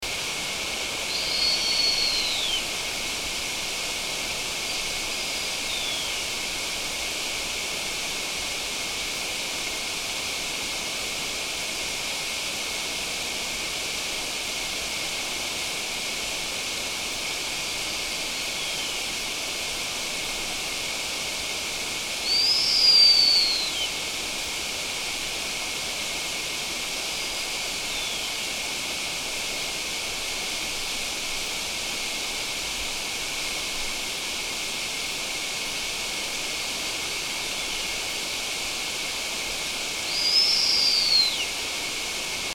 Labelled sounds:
Tawny Fish Owl (Ketupa flavipes)
- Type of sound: call
- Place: Tang Jia He Nature Reserve, Sichuan. Near entrance, China
- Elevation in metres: 1600
- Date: 2012-06-18 21:00
- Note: A pair of adults with two recently fledged juveniles - it is not clear whether these calls are made by the adult or juv. Along the river - some of the background noise has been filtered out